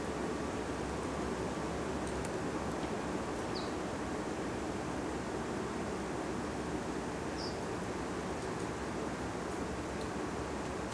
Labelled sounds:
Ortolan Bunting (Emberiza hortulana)
- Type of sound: nocturnal flight call
- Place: Dunkerque, Nord, Hauts-de-France, France
- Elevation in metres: 10
- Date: 2021-05-07 02:56